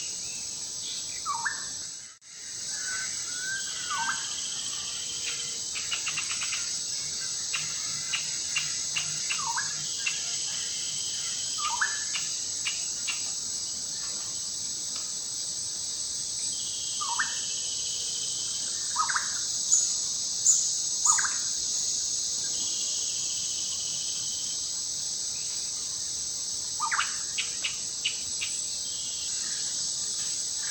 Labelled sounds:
Fasciated Antshrike (Cymbilaimus lineatus)